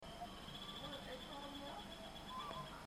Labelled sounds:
Forest Kingfisher (Todiramphus macleayii)
- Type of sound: call
- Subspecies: macleayii
- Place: Rum Jungle, Coomalie Shire, Northern Territory, Australia
- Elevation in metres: 90
- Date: 2017-04-16 08:00
- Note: A bird calling from trees next to a caravan park